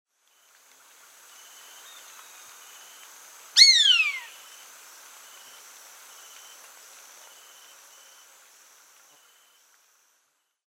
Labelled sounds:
Crane Hawk (Geranospiza caerulescens)
- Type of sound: song
- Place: Estancia Caparu-Lagunitas, Santa Cruz, Bolivia
- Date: 2006-12-01